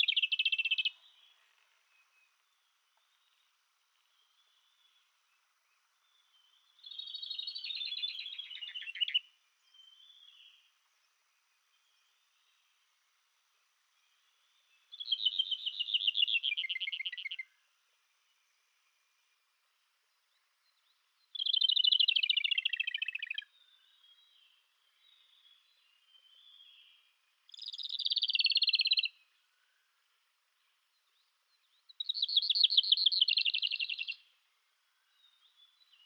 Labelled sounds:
Rufous-tailed Robin (Larvivora sibilans)
- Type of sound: song